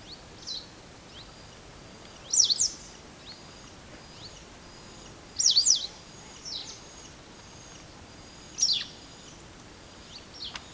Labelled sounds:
White Wagtail (Motacilla alba)